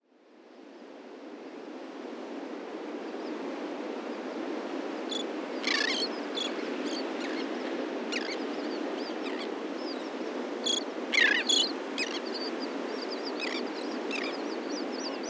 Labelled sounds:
Elegant Tern (Thalasseus elegans)
- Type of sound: call, adults and juveniles
- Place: Morro Bay, Morro Strand State Beach, San Luis Obispo County, California, United States
- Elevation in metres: 0
- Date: 2018-09-08 09:31